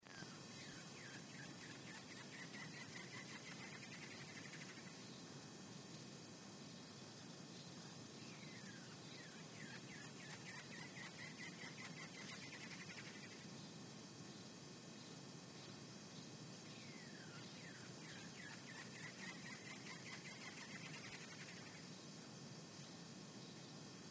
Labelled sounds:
Common Paradise Kingfisher (Tanysiptera galatea)
- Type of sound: song
- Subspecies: doris
- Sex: male
- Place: Morotai, nr Sidowa, North Maluku, Indonesia
- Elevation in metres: 70
- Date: 2014-09-08 04:47
- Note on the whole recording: Calling pre-dawn